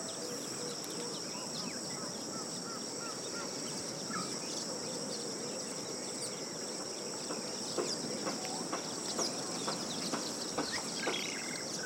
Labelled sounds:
Lesser Swamp Warbler (Acrocephalus gracilirostris)
- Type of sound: song